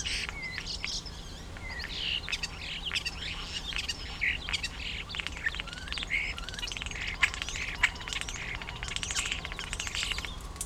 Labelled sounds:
Common Starling (Sturnus vulgaris)